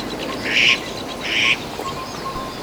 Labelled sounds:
Yellow-billed Duck (Anas undulata)
- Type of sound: flight call
- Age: adult
- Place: Highridge (near Nairobi), Westlands, Nairobi County, Kenya
- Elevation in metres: 1700
- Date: 2023-06-08 07:00